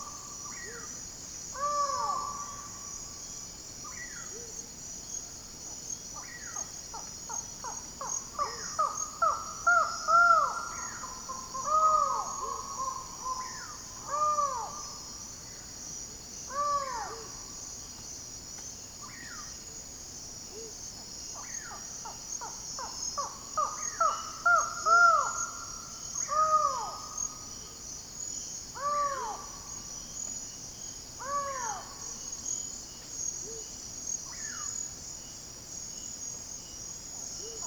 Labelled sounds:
Collared Forest Falcon (Micrastur semitorquatus)
- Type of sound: duet